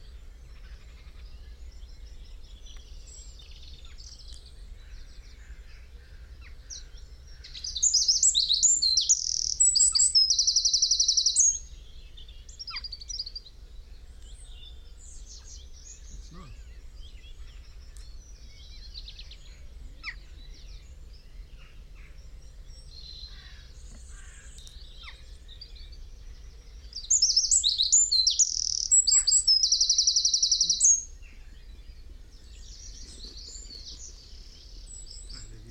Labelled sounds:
Western Jackdaw (Coloeus monedula)
- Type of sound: song
- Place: Ireland (near Buttevant), Cork, County Cork, Ireland
- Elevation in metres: 90
- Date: 2021-03-31 9:00